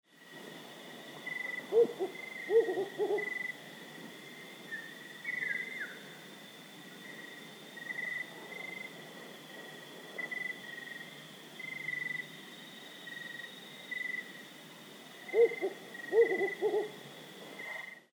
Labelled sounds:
African Wood Owl (Strix woodfordii)
- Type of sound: song
- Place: Rubanda, Kabale, Western Region, Uganda
- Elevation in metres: 2400
- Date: 2015-02-25 20:23